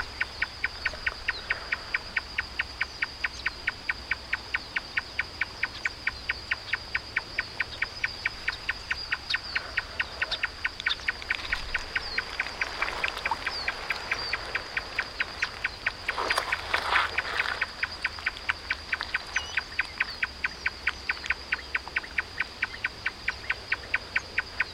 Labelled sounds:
Marsh Tapaculo (Scytalopus iraiensis)
- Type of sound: song